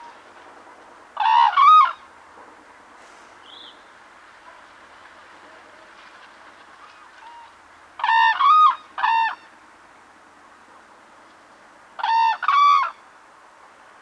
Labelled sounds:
Black-necked Crane (Grus nigricollis)